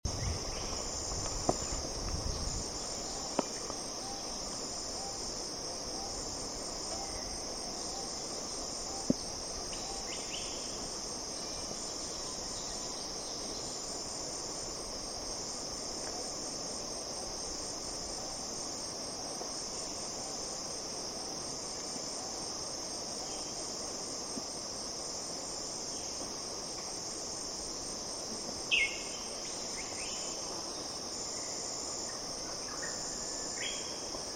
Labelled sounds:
Raja Ampat Pitohui (Pitohui cerviniventris)
- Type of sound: call
- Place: Waigeo Selatan, Kabupaten Raja Ampat, Papua Barat, Indonesia
- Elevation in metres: 110
- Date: 2015-06-28 11:00
- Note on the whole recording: Faint recording, this species is pretty different to Variable Pitohui in voice